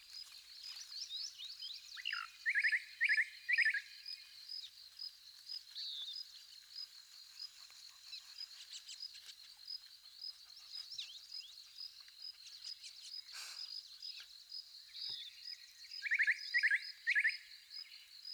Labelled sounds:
Northern Mockingbird (Mimus polyglottos)
- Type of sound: song
- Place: Guadalupe Hidalgo, Soledad Etla, Oaxaca, Mexico
- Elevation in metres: 1600
- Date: 2022-06-16 08:47